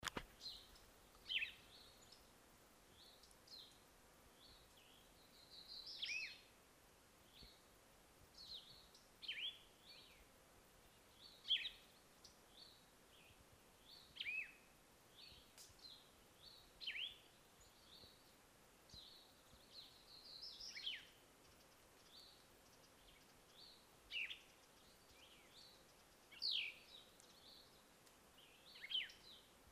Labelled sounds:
Plumbeous Vireo (Vireo plumbeus)
- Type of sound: song
- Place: Ida Canyon, Huachuca Mountains, AZ, United States
- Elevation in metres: 1900
- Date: 2016-04-24 09:00